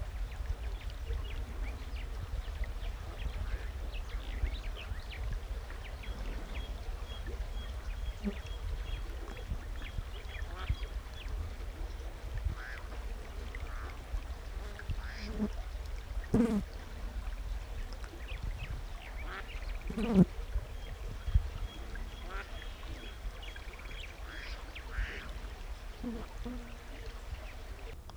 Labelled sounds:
Yellow-billed Duck (Anas undulata)
- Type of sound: call